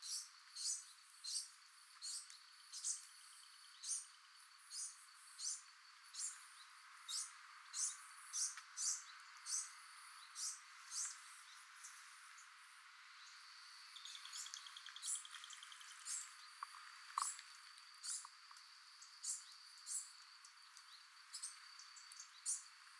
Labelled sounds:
Three-striped Warbler (Basileuterus tristriatus)
- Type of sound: call